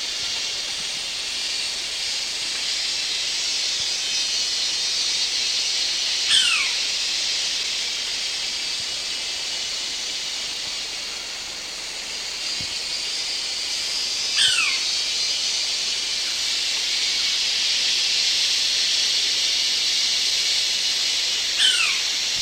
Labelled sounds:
Bar-bellied Pitta (Hydrornis elliotii)
- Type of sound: call